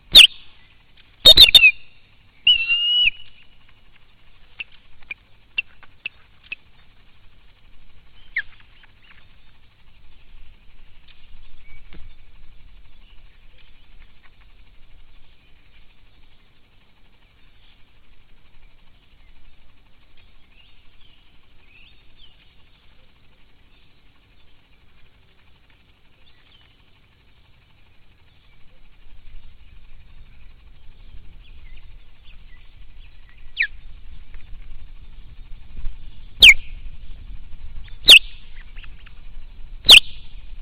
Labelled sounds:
Western Osprey (Pandion haliaetus)
- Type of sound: alarm call